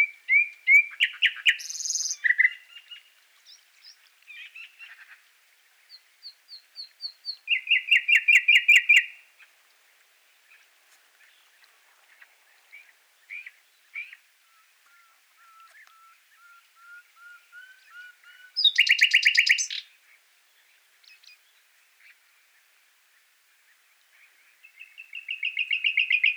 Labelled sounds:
Common Nightingale (Luscinia megarhynchos)
- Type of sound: song